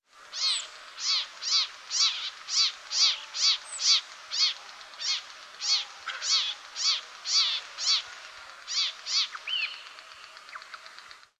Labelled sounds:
House Wren (Troglodytes aedon)
- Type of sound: call
- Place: Huacarpay lake, Cuzco, Peru
- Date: 2009-07-18 08:30
- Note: ID certainty 100%. (Archiv. tape 541 side A track 15 seq. A)